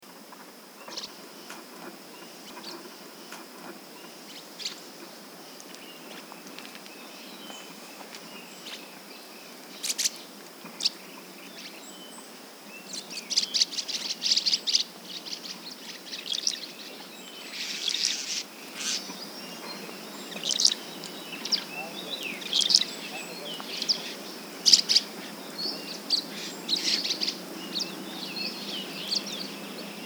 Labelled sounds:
Tree Martin (Petrochelidon nigricans)
- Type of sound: call, flight call, song
- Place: Pantar Island, near Baranusa, site 1, East Nusa Tenggara, Indonesia
- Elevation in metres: 10
- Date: 2013-10-18 06:40
- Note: About 5-6 birds milling around some tall trees. I suspect that these are of the resident Lesser Sunda race based on behaviour, but cannot be sure